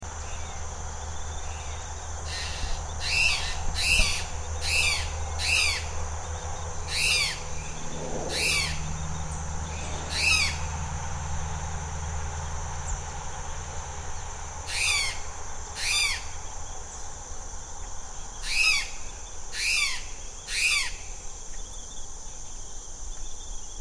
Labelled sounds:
Brown Jay (Psilorhinus morio)
- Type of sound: call
- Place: Two Tanks Road, Bocas del Toro Province, Panama
- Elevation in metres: 100
- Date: 2010-10-28 7:00
- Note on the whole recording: A single perched bird